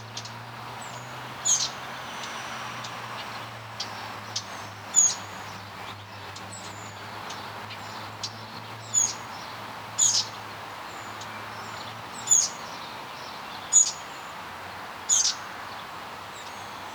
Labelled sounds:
Eurasian Blackcap (Sylvia atricapilla)
- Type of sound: begging call